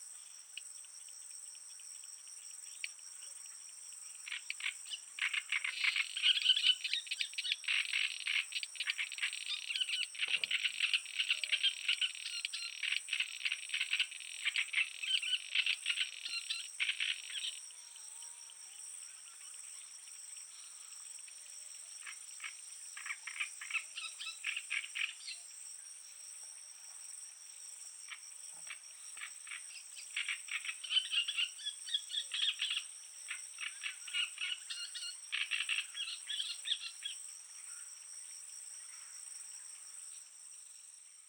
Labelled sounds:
Great Reed Warbler (Acrocephalus arundinaceus)
- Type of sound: song